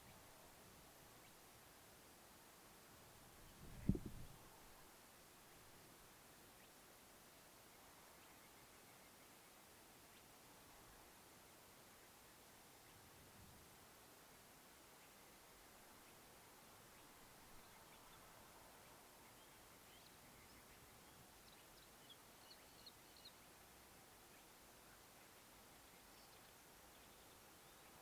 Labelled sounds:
Spotted Crake (Porzana porzana)
- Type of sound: song